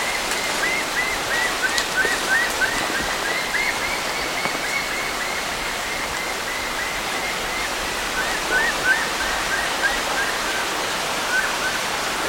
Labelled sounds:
Crowned Eagle (Stephanoaetus coronatus)
- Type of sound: song
- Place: Oriole finch (fly camp) Chita Forest, southern Udzungwa Scarp, Tanzania
- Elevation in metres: 1692
- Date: 2019-07-16 13:04